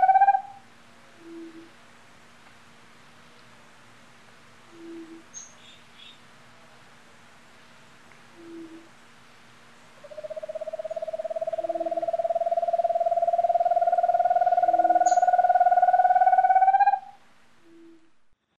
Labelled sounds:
Giant Antpitta (Grallaria gigantea)
- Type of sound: song